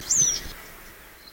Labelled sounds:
Red-throated Pipit (Anthus cervinus)
- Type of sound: call
- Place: Sabad Al-Ahmad Natural Reserve, Kuwait
- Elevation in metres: 60
- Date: 2008-04-09 07:00